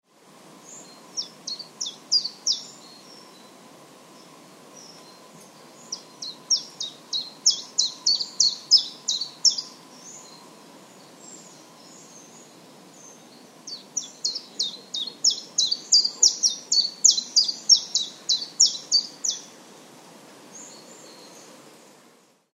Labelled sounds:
Common Chiffchaff (Phylloscopus collybita)
- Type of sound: song
- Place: Duivenvoordseweg n, Wassenaar, ZH, Netherlands
- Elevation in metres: -0
- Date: 2011-09-02 11:05
- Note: [52.119, 4.399]